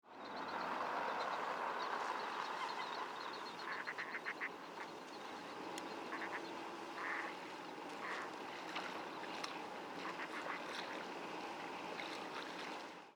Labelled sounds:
Steller's Eider (Polysticta stelleri)
- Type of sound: flight call
- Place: Barrow, North Slope Borough, Alaska, United States
- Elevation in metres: 0
- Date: 2017-06-13 07:09